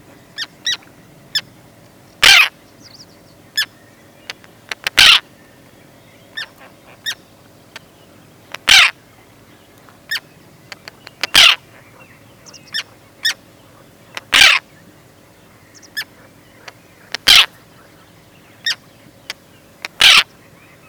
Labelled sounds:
Common Tern (Sterna hirundo)